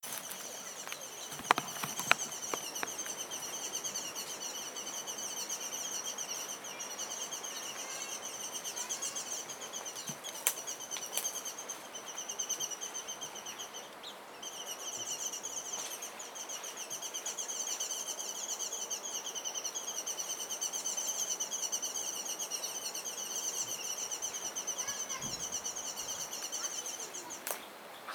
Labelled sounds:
Vanuatu White-eye (Zosterops flavifrons)
- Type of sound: alarm call
- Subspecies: efatensis
- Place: Ilvualam, Vanuatu
- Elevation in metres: 5
- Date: 2020-12-09 09:51